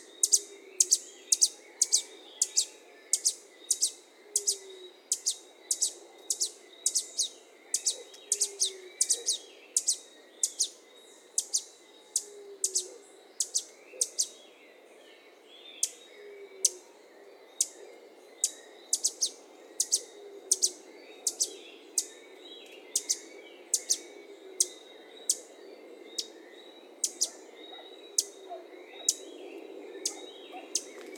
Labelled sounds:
St. Lucia Warbler (Setophaga delicata)
- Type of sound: begging call